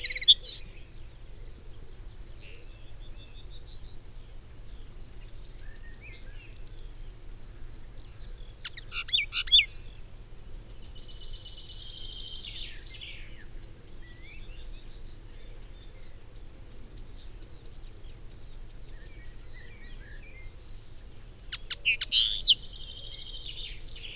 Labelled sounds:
Common Linnet (Linaria cannabina)
- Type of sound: song